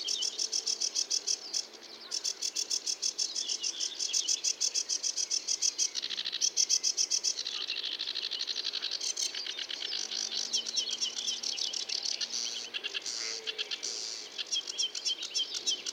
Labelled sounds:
Sedge Warbler (Acrocephalus schoenobaenus)
- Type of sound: song